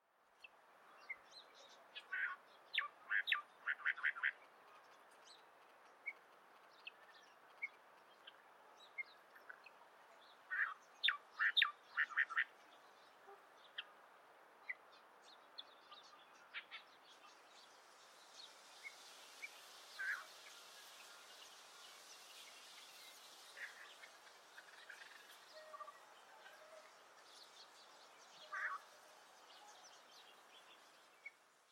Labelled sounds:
Greater Swamp Warbler (Acrocephalus rufescens)
- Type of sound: call, song
- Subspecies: senegalensis
- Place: Technopôle, Dakar, Senegal
- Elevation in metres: 0
- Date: 2016-04-17 09:00